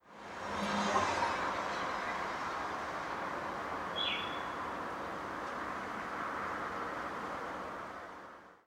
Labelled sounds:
Little Ringed Plover (Charadrius dubius)
- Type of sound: nocturnal flight call
- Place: Arles, Bouches-du-Rhône, Provence-Alpes-Côte d'Azur, France
- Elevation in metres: 0
- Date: 2020-08-30 01:00